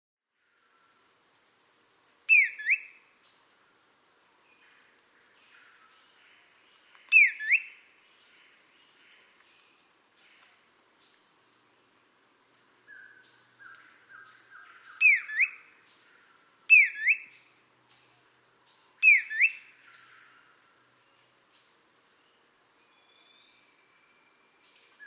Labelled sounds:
Varzea Schiffornis (Schiffornis major)
- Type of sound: song
- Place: Matraca trail, Inirida, Guainia, Colombia
- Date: 2021-11-21 10:30